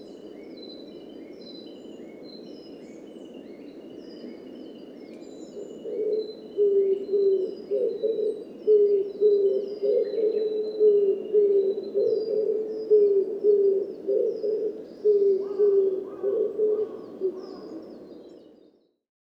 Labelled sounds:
Oriental Turtle Dove (Streptopelia orientalis)
- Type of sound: song